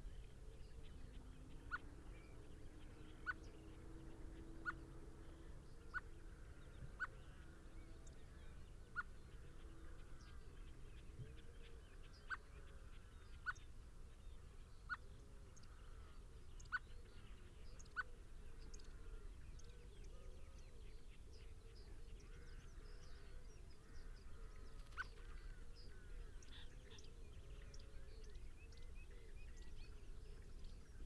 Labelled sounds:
Common Blackbird (Turdus merula)
- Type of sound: call